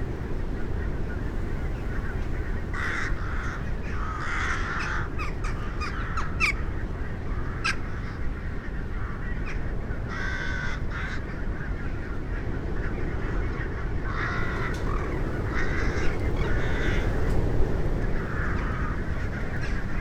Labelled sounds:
Barnacle Goose (Branta leucopsis)